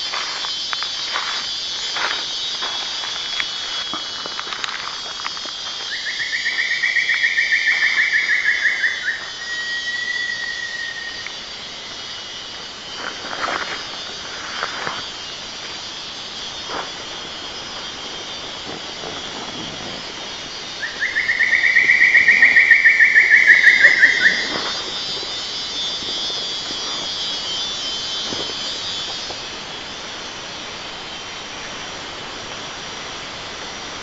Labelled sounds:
Buff-throated Woodcreeper (Xiphorhynchus guttatus)
- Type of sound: song